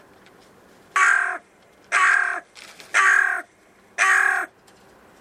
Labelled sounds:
Hooded Crow (Corvus cornix)
- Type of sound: call
- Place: Berlin-Kreuzberg, Germany
- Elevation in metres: 40
- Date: 2021-10-11 08:30